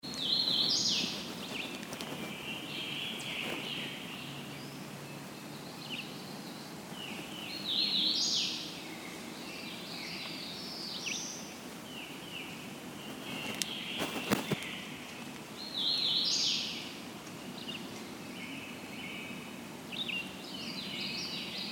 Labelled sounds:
Hooded Warbler (Setophaga citrina)
- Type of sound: song
- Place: Caroline (near Brooktondale), Tompkins County, New York, United States
- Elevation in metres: 460
- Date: 2019-06-07 08:30